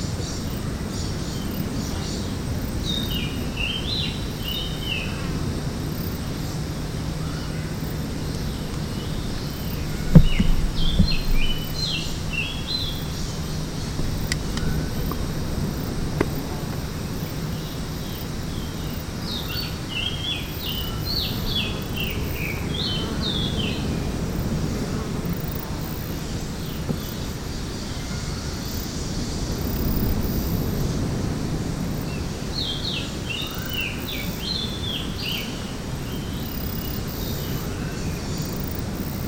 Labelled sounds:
Ranongga White-eye (Zosterops splendidus)
- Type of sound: song